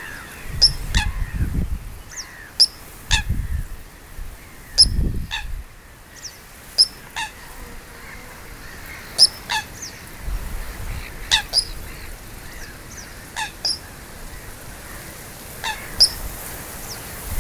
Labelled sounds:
Eurasian Coot (Fulica atra)